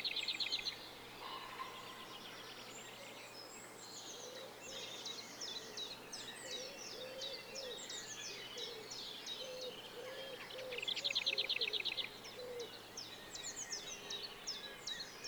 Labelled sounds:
Lesser Whitethroat (Curruca curruca)
- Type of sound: song